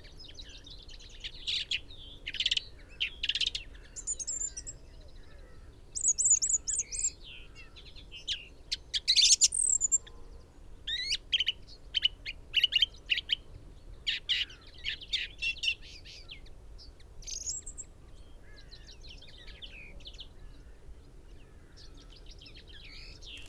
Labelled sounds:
Song Thrush (Turdus philomelos)
- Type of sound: song